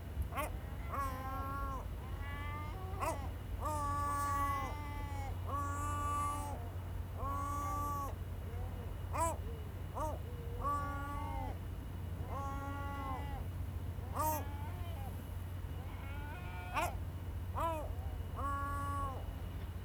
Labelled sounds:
Great Black-backed Gull (Larus marinus)
- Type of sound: call
- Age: adult
- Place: Industrial Estate (near Gremista), Shetland Islands, Scotland, United Kingdom
- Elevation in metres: 0
- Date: 2024-02-20 10:00
- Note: Calls, accompanied by some head-bowing, from two birds by harbour